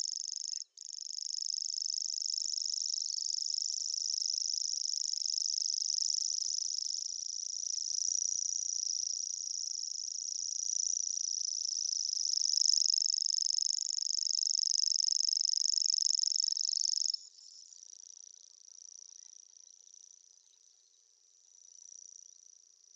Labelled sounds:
Common Grasshopper Warbler (Locustella naevia)
- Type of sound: song